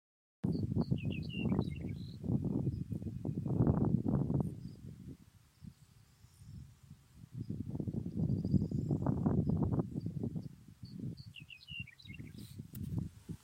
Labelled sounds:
Black-headed Bunting (Emberiza melanocephala)
- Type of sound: song
- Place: Cecima, Provincia di Pavia, Lombardia, Italy
- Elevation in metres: 420
- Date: 2019-06-13 11:34